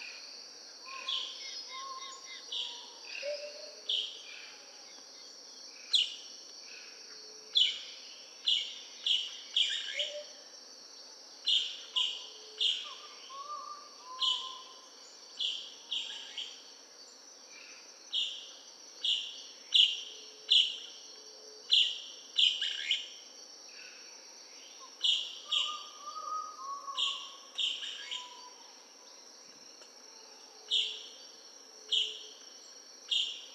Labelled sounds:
Boat-billed Flycatcher (Megarynchus pitangua)
- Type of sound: dawn song